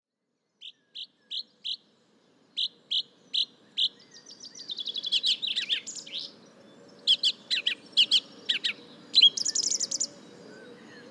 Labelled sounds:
Song Thrush (Turdus philomelos)
- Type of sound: song
- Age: adult
- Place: Arrondissement de Nontron (near Brantôme en Périgord), Dordogne, Nouvelle-Aquitaine, France
- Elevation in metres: 100
- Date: 2024-03-18 08:10